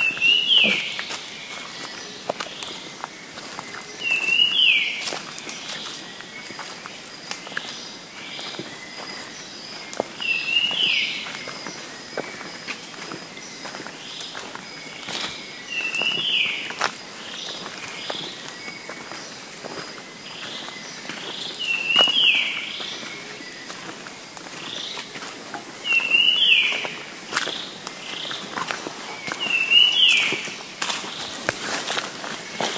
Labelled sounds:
Puff-throated Babbler (Pellorneum ruficeps)
- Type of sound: song